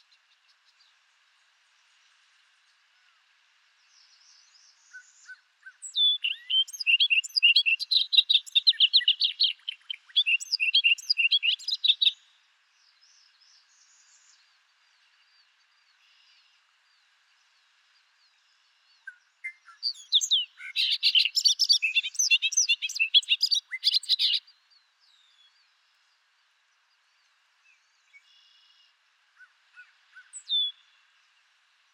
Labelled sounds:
Bobolink (Dolichonyx oryzivorus)
- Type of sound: song